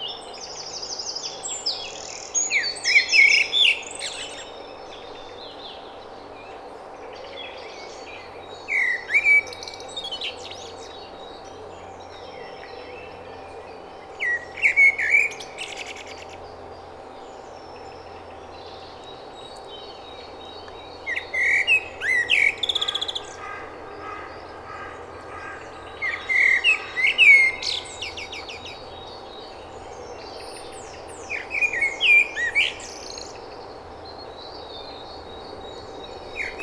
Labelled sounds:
Common Blackbird (Turdus merula)
- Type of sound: song